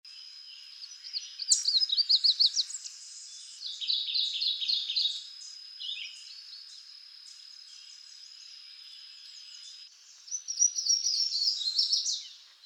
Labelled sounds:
Yellow-throated Warbler (Setophaga dominica)
- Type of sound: song
- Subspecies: albilora
- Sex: male
- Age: adult
- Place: McCormack Lake, Mark Twain NF, MO, United States
- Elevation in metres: 180
- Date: 2023-05-11 09:20
- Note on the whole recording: singing while foraging in the tops of tall trees, 20-25 m up; interval shortened at 0:10, best after 2:10